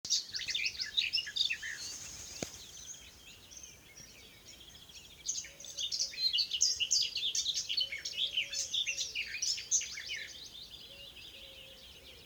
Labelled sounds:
Garden Warbler (Sylvia borin)
- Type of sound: song
- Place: Ulvshale Sommerhusområde, Ulvshale, Møn, Denmark
- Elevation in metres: 0
- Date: 2018-05-20 07:05
- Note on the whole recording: Recorded with a RØDE Videomic GO attached to mobile phone (Sony Experia ZX1 Compact). Original recording WAV (48 KHz, mono) converted into MP3-format. The Garden Warbler was singing from close to the top of af willow ( aprox. 5 meters above ground)